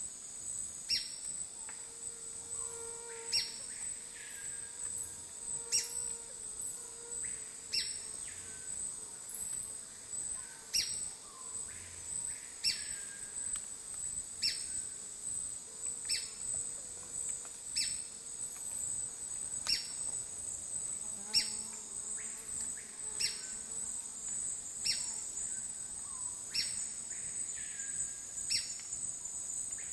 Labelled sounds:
White-crested Spadebill (Platyrinchus platyrhynchos)
- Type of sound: song